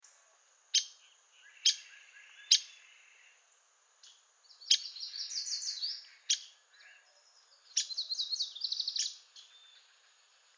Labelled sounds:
Ladder-backed Woodpecker (Dryobates scalaris)
- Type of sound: call
- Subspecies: cactophilus
- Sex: female, male
- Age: adult
- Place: San Bernardino National Wildlife Refuge, Cochise County, Arizona, United States
- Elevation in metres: 1100
- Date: 2020-05-20 08:20
- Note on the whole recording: female that left at the end, giving long chip series and periodic long rattles, both given in flight at times, moving rapidly back and forth through the cottonwood canopy; a male was also chipping occasionally and flew over close to the female at one point, but not clear that any particular interaction occurred between them; best rattles after 2:23 and 4:05